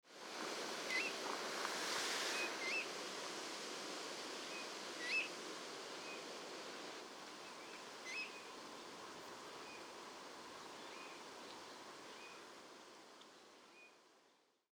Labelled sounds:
Eurasian Bullfinch (Pyrrhula pyrrhula)
- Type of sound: begging call
- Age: juvenile
- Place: Almnäs, Hjo, Västergötland, Sweden
- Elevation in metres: 100
- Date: 2017-07-31 14:29